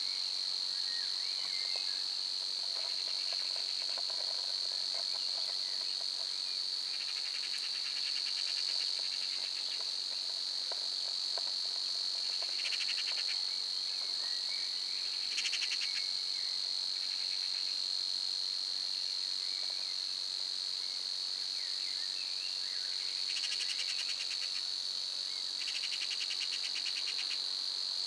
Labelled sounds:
Savi's Warbler (Locustella luscinioides)